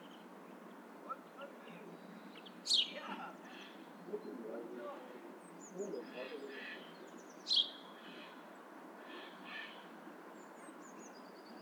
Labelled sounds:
House Sparrow (Passer domesticus)
- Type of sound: call